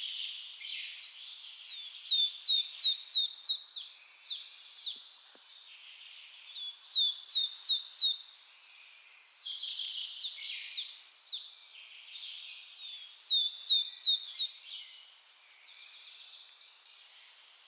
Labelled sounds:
Willow Tit (Poecile montanus)
- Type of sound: song